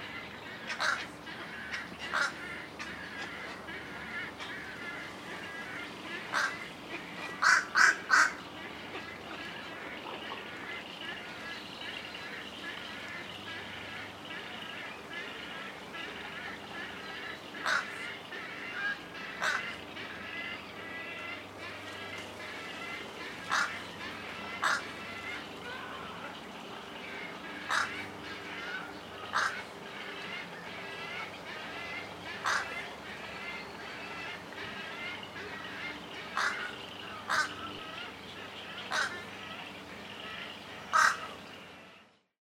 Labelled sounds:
Fish Crow (Corvus ossifragus)
- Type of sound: call